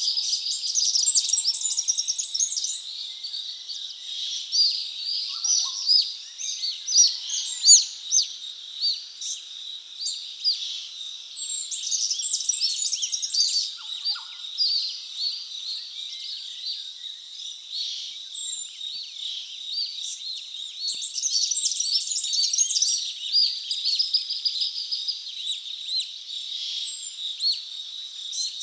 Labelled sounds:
Alpine Swift (Tachymarptis melba)
- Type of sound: flight call